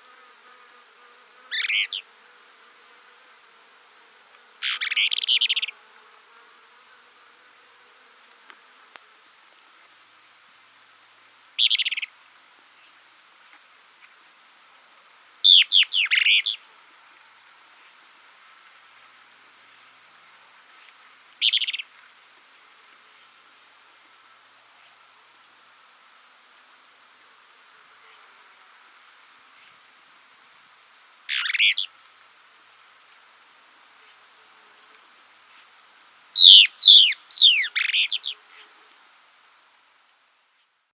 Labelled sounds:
Plain-crested Elaenia (Elaenia cristata)